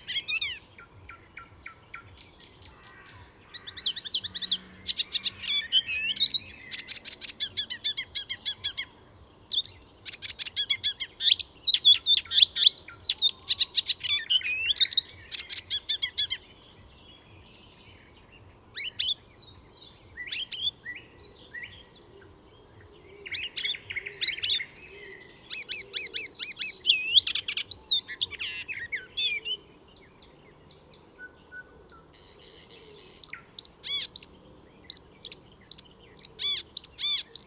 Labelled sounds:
Icterine Warbler (Hippolais icterina)
- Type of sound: song